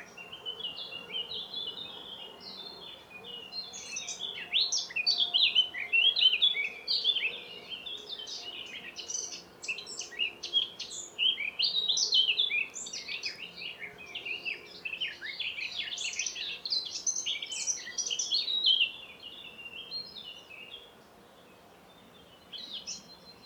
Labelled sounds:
Eurasian Blackcap (Sylvia atricapilla)